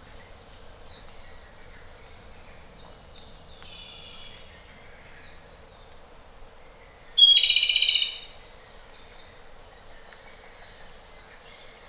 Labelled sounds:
Japanese Robin (Larvivora akahige)
- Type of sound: song